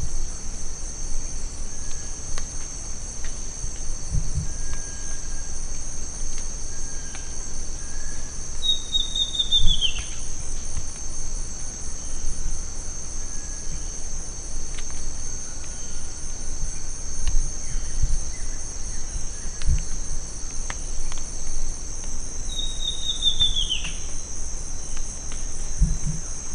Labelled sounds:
Southern Chestnut-tailed Antbird (Sciaphylax hemimelaena)
- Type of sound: song